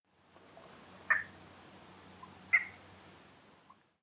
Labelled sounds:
Little Bittern (Ixobrychus minutus)
- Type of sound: call
- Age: juvenile
- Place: Área Metropolitana de Sevilla (near Isla Mayor), Sevilla, Andalucía, Spain
- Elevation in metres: 0
- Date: 2018-08-04 09:36